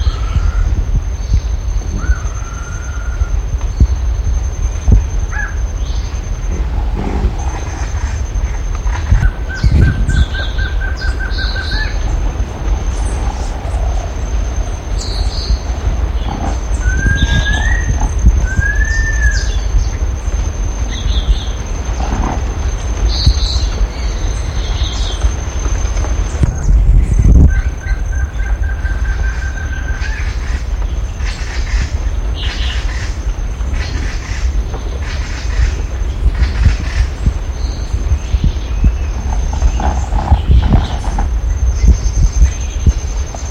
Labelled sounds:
Black-crowned Antshrike (Thamnophilus atrinucha)
- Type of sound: song